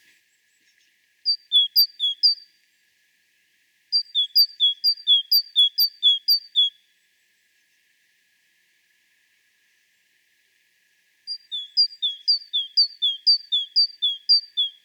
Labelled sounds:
Great Tit (Parus major)
- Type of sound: song
- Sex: male
- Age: adult
- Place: Straumsbukta SNI, Norway
- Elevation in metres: 10
- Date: 2020-03-05 16:00
- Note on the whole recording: Mixpre3 II Telinga MK2 32bit float file 96Khz male singing